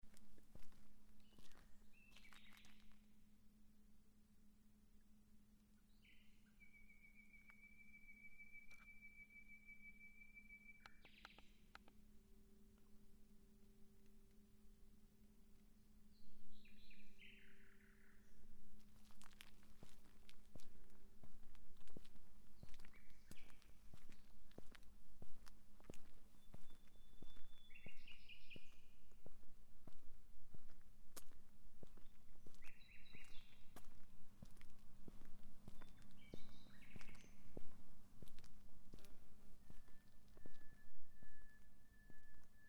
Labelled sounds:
Common Nightingale (Luscinia megarhynchos)
- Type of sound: song
- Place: Diensdorf-Radlow, Ferienhotel (near Diensdorf-Radlow), Brandenburg, Germany
- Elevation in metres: 50
- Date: 2021-05-01 01:00